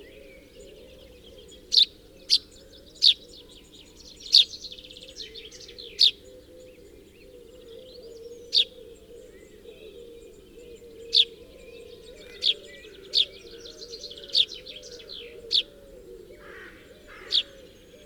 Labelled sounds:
Eurasian Tree Sparrow (Passer montanus)
- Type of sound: call